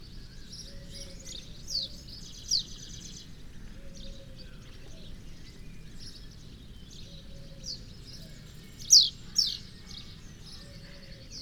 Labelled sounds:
Common House Martin (Delichon urbicum)
- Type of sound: call, flight call
- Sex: female, male
- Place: Ryedale District (near Helperthorpe), North Yorkshire, England, United Kingdom
- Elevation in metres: 80
- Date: 2013-06-23 07:18